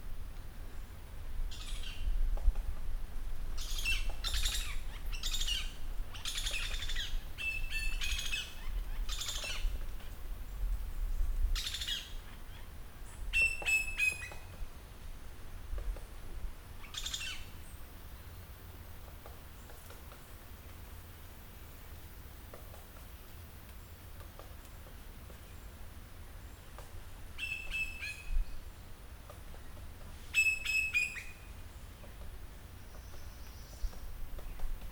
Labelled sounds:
Cinnamon Woodpecker (Celeus loricatus)